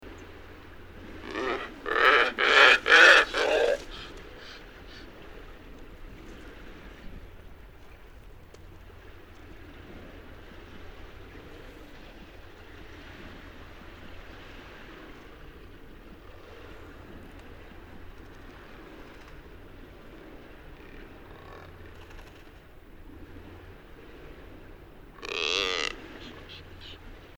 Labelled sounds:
Rock Shag (Leucocarbo magellanicus)
- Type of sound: call
- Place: Punta Delgada, XII Region, Chile
- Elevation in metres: 0
- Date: 2011-10-26 11:00
- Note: natural vocalization; calls from one bird in a large colony on seaside cliffs, given as the bird flew in to land and then a single call while perched